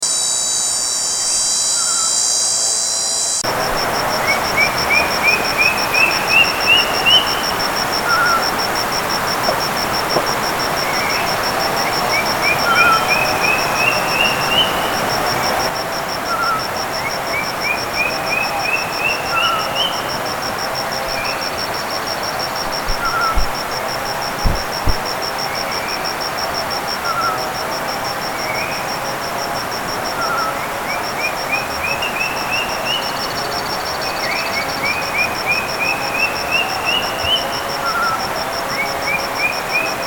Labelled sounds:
Philippine Drongo-Cuckoo (Surniculus velutinus)
- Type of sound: call
- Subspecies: suluensis
- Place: Tawi-Tawi, Sulu Archipelago, Philippines
- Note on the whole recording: Bird calling. Often split as Phillippine Drongo-cuckoo